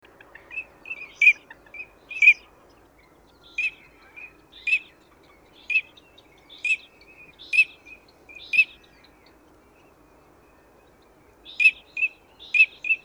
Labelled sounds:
Eurasian Teal (Anas crecca)
- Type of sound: call
- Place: Grote Zandput, Dessel, Antwerpen, Belgium
- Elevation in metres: 30
- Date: 2018-02-18